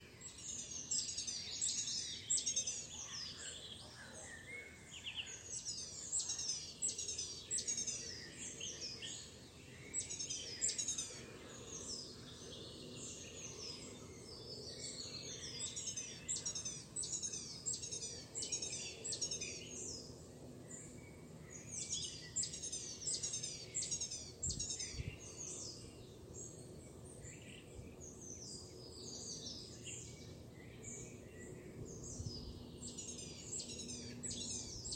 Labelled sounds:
Great Tit (Parus major)
- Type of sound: song
- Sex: male
- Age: adult
- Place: Stockholm, Stockholm Municipality, Stockholms län, Sweden
- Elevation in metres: 0
- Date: 2021-06-02 07:00
- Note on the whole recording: A different type of song